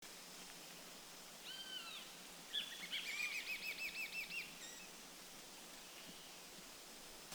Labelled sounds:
Green-backed Becard (Pachyramphus viridis)
- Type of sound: song
- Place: Itabela, Bahia, Brazil
- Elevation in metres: 160
- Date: 2013-08-21 06:30
- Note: FCF0958 - Fonoteca Casa da Floresta